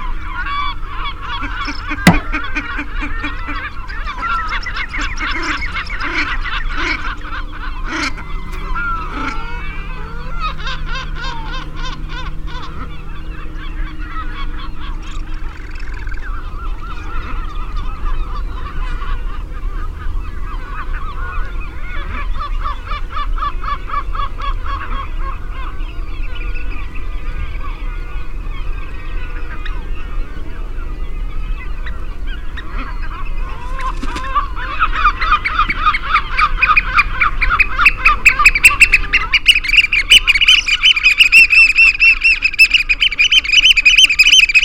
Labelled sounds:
Common Shelduck (Tadorna tadorna)